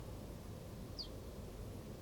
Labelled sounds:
Ortolan Bunting (Emberiza hortulana)
- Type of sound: nocturnal flight call
- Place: Arrondissement de Caen (near Feuguerolles-Bully), Calvados, Normandie, France
- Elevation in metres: 60
- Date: 2022-08-24 01:07